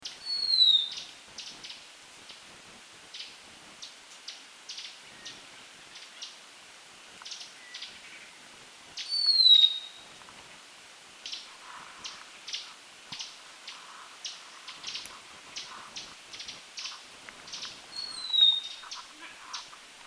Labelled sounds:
Spot-throat (Modulatrix stictigula)
- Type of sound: call
- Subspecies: pressa
- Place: Uswun Unga Scarp Fores Nat Forest Reserve, above Uluti, Udzungwa Mts., Tanzania
- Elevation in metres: 1600
- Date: 2017-10-04 10:59